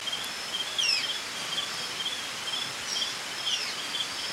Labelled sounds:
Stripe-breasted Spinetail (Synallaxis cinnamomea)
- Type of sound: call
- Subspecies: aveledoi
- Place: Obra la Toma, Tachira, Venezuela
- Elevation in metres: 1100
- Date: 2000-08-02 11:00
- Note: ID certainty 90%. (Archiv. tape 115 side A track 17 seq. A)